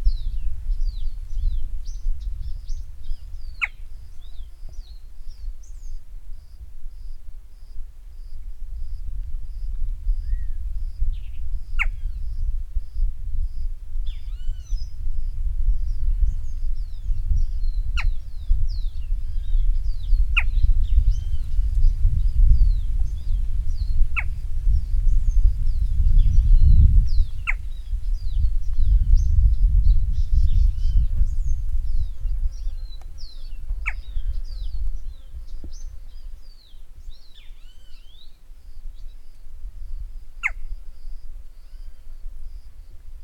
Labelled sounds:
Ash-throated Crake (Mustelirallus albicollis)
- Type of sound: alarm call